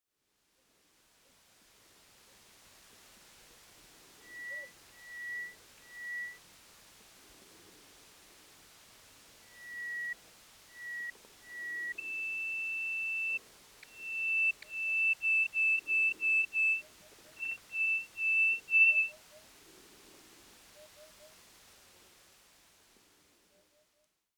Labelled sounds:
Greater Hoopoe-Lark (Alaemon alaudipes)
- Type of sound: song
- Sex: male
- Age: adult
- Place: El Gouera, Zagora Province, Drâa-Tafilalet, Morocco
- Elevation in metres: 550
- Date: 2023-04-11 07:00